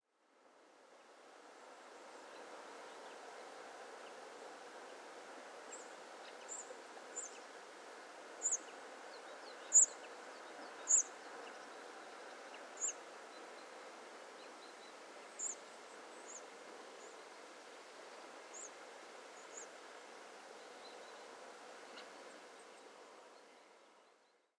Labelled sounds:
Hawfinch (Coccothraustes coccothraustes)
- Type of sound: flight call
- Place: Landsort, Nynäshamn Municipality, Stockholms län, Sweden
- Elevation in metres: 10
- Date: 2022-09-30 09:00